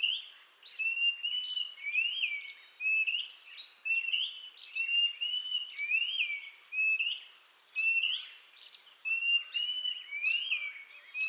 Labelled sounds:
Greater Pewee (Contopus pertinax)
- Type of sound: dawn song